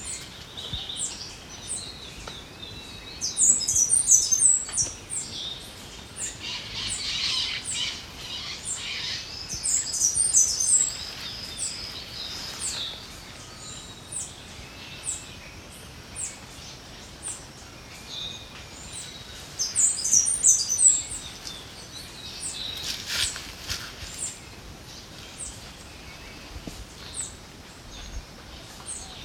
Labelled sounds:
Orange-billed Sparrow (Arremon aurantiirostris)
- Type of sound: song